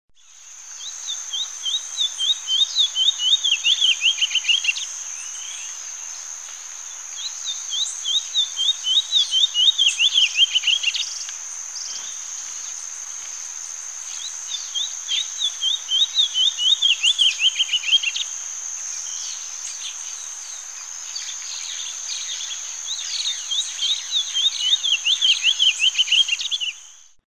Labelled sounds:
Olive-crowned Yellowthroat (Geothlypis semiflava)
- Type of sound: song
- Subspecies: semiflava
- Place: Pichincha: NW of Pedro Vicente Maldonado, Ecuador
- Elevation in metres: 500